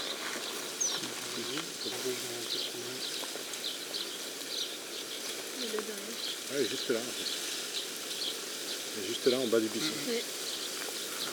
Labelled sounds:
White-crowned Penduline Tit (Remiz coronatus)
- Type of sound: call